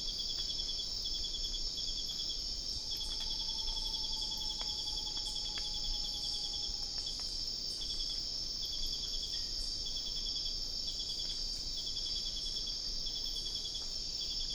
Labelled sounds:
Foothill Screech Owl (Megascops roraimae)
- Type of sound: song